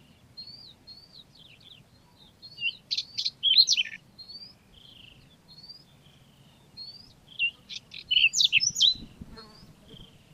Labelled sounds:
Whinchat (Saxicola rubetra)
- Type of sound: song